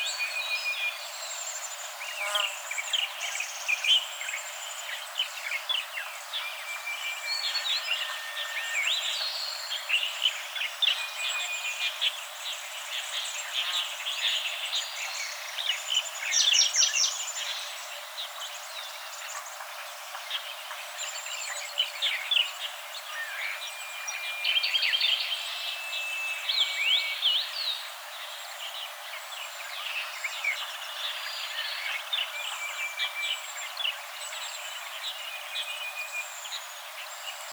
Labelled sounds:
Light-vented Bulbul (Pycnonotus sinensis)